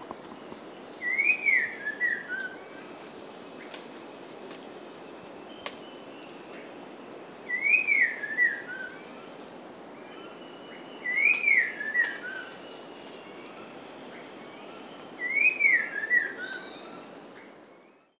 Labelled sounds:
Slate-colored Grosbeak (Saltator grossus)
- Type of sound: song